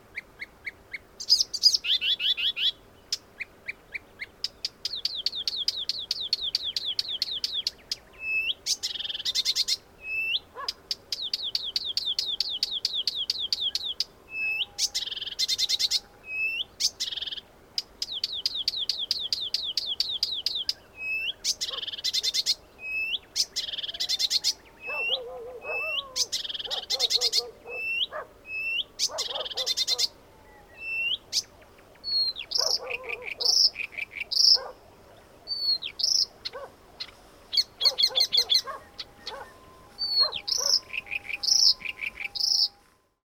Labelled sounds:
Blyth's Reed Warbler (Acrocephalus dumetorum)
- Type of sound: song